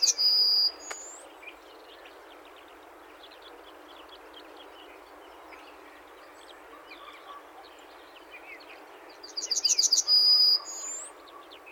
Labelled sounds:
Yellowhammer (Emberiza citrinella)
- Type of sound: song